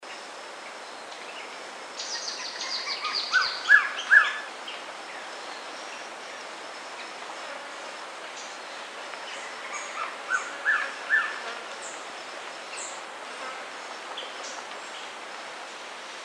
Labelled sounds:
Greyish Mourner (Rhytipterna simplex)
- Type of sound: call
- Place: Estação Ecológica de Murici, Murici, Alagoas, Brazil
- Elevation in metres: 540
- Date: 2002-10-11 7:51
- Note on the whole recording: DCB 429-8b